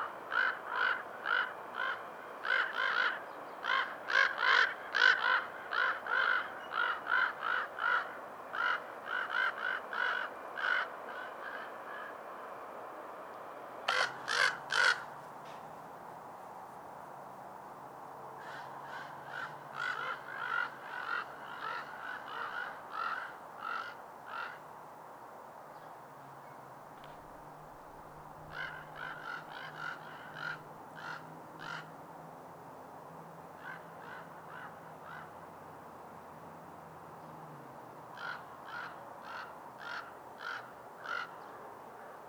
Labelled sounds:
Northern Raven (Corvus corax)
- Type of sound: call